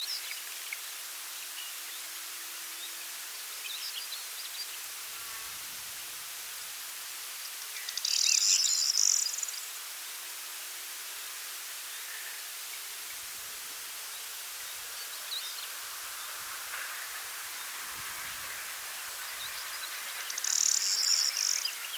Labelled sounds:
Corn Bunting (Emberiza calandra)
- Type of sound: song
- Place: Dona pass, Roussillon, France
- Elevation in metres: 199
- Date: 2010-04-19 13:00